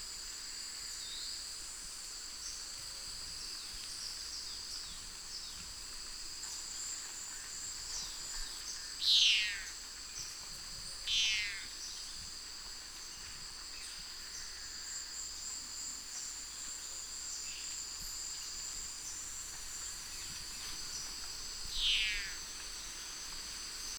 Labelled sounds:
White-crowned Manakin (Pseudopipra pipra)
- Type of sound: song